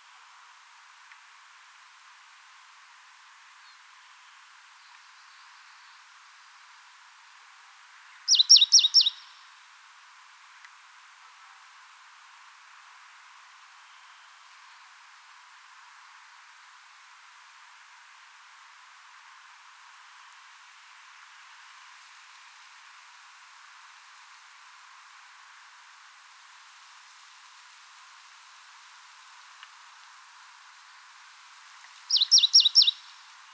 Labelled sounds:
Dusky Warbler (Phylloscopus fuscatus)
- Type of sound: song